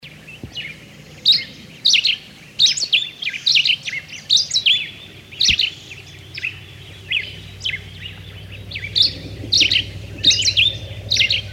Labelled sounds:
Grey-crested Finch (Lophospingus griseocristatus)
- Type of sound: song
- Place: Potosí: Parinolqui Pampa, Bolivia
- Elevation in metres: 3100
- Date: 1995-04-08 06:00
- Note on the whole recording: Prosopis scrub. Ref.: NK CXIB 52-78